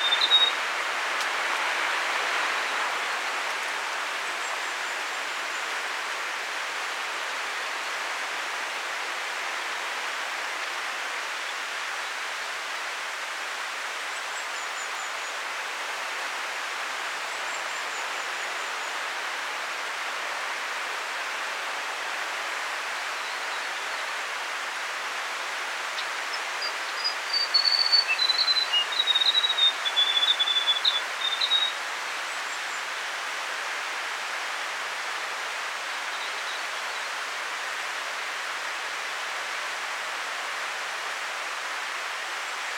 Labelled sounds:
Grey Gerygone (Gerygone igata)